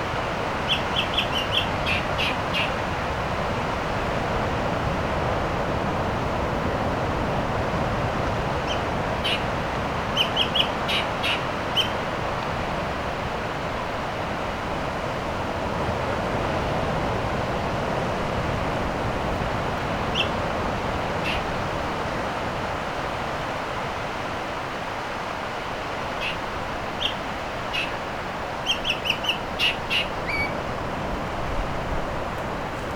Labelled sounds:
Cook Reed Warbler (Acrocephalus kerearako)
- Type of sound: song